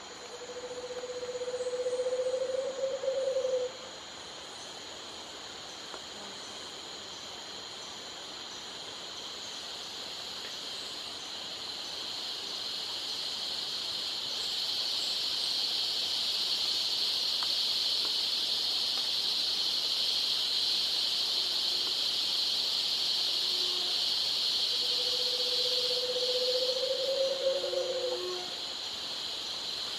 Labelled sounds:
Scaled Antpitta (Grallaria guatimalensis)
- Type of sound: song
- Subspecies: regulus
- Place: Reserva Natural La Isla Escondida, Orito, Putumayo, Colombia
- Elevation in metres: 850
- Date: 2018-02-05 08:30